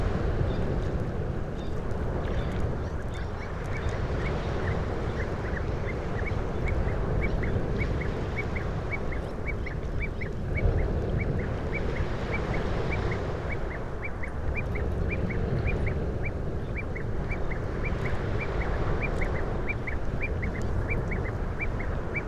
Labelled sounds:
Common Ringed Plover (Charadrius hiaticula)
- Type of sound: song, display
- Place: Ireland (near Kilcoole), Wicklow, County Wicklow, Ireland
- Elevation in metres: 30
- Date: 2021-05-05 17:00